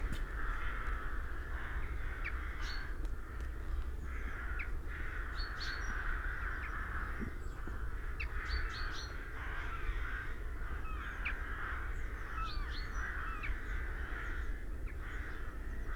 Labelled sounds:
Rook (Corvus frugilegus)
- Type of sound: call, flight call
- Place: Ryedale District (near West Lutton), North Yorkshire, England, United Kingdom
- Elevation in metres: 100
- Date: 2016-01-12 08:42